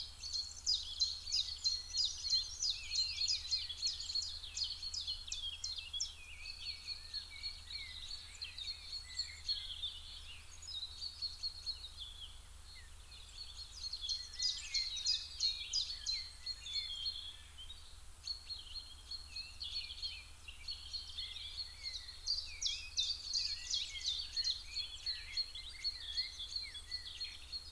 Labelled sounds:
Common Chiffchaff (Phylloscopus collybita)
- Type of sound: song